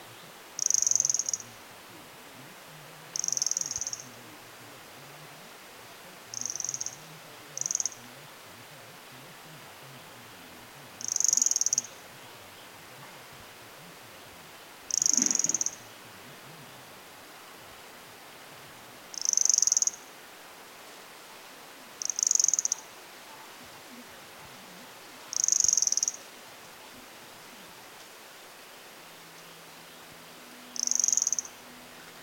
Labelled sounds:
Blue-fronted Redstart (Phoenicurus frontalis)
- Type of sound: call
- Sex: female
- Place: Bompu Camp Eagles Nest at 1950 m, India
- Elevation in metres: 1900
- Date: 2017-03-06 15:00
- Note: One female in open area at the camp